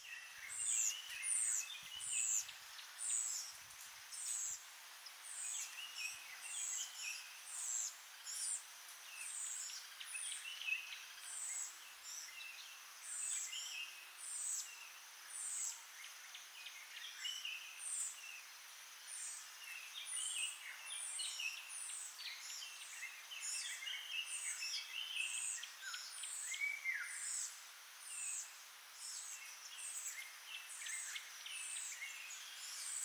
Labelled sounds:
White-eyed Slaty Flycatcher (Melaenornis fischeri)
- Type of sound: begging call
- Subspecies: fischeri
- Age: juvenile
- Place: Maruri, Nairobi, Kenya
- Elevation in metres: 1600
- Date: 2015-12-09 17:45